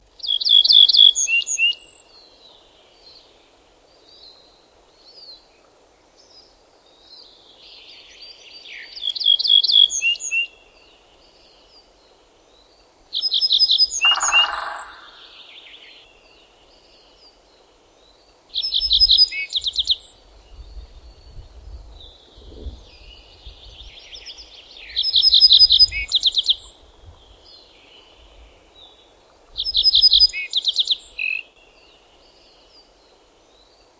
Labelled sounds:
Little Bunting (Emberiza pusilla)
- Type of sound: song
- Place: Kuusamo, Koillismaa, Northern Ostrobothnia, Finland
- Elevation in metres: 260
- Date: 2008-06-03 07:00